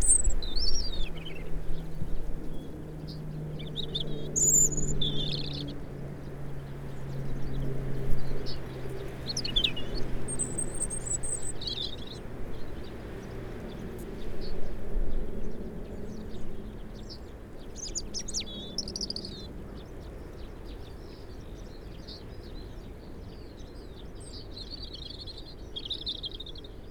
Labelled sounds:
European Robin (Erithacus rubecula)
- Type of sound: song